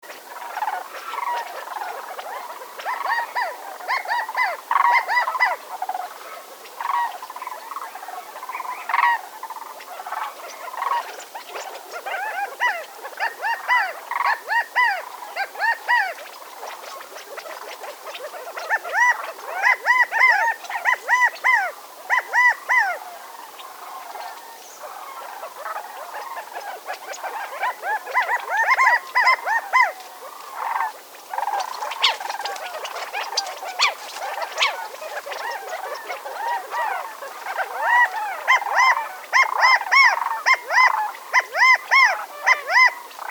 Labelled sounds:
California Quail (Callipepla californica)
- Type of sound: alarm call, call, song
- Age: adult
- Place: NW Oak Island Rd, Sauvie Island, Multnomah County, Oregon, United States
- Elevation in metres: 10
- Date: 2019-11-06 12:22